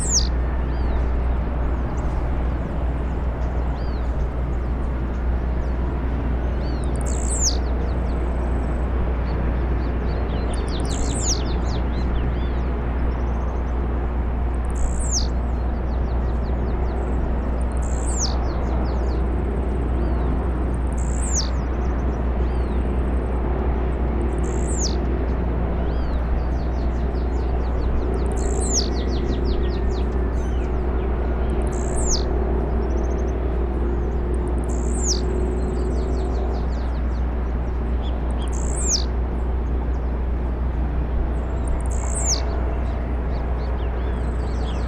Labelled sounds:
Blue-black Grassquit (Volatinia jacarina)
- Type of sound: song